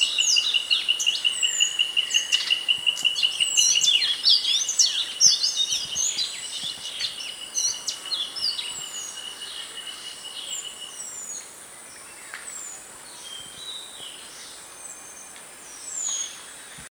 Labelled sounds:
Tessmann's Flycatcher (Muscicapa tessmanni)
- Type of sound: song